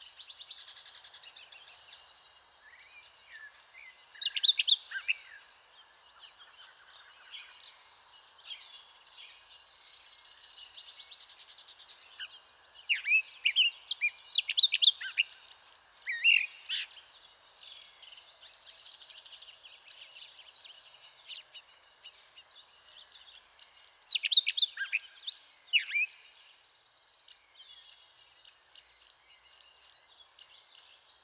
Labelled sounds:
Curve-billed Thrasher (Toxostoma curvirostre)
- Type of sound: song